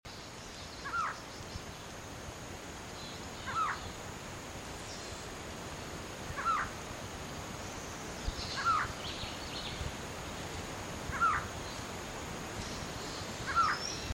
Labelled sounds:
Black-backed Antshrike (Thamnophilus melanonotus)
- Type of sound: simple notes
- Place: Turiamo Road, PN Henri Pittier, Aragua, Venezuela
- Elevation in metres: 100
- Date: 1985-03-16